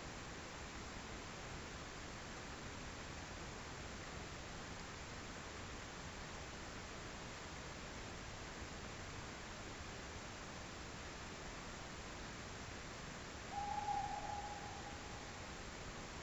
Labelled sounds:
Tawny Owl (Strix aluco)
- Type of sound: song